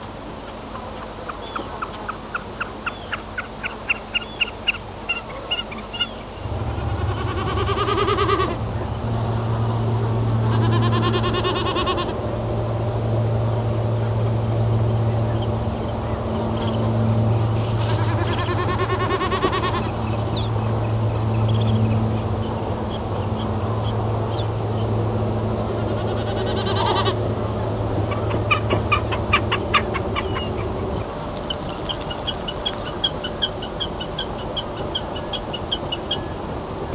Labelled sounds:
Common Snipe (Gallinago gallinago)
- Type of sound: flight call, song
- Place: Flatey Island, Iceland
- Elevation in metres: 0
- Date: 2018-07-17 10:00